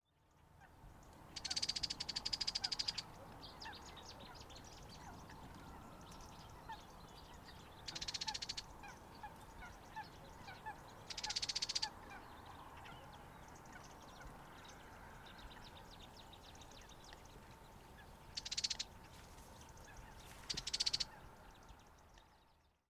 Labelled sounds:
Cetti's Warbler (Cettia cetti)
- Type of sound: call
- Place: Schinias (National Park), Greece
- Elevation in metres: 0
- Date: 2021-10-22 07:30
- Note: Calls of one bird in waterside vegetation; not seen